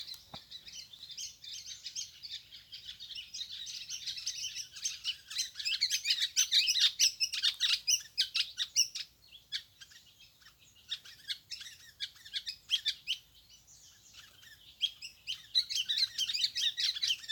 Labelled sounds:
Bar-breasted Honeyeater (Ramsayornis fasciatus)
- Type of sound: song
- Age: adult
- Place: Muirhead, City of Darwin, Northern Territory, Australia
- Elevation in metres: 20
- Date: 2022-09-24 08:18
- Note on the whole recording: singing (described as a "metallic, pleasant chatter") from three birds; sudden change in volume at 0:06 due to birds coming closer to investigate recordist; recording XC750356 is the same song from the same birds but at about 30m distance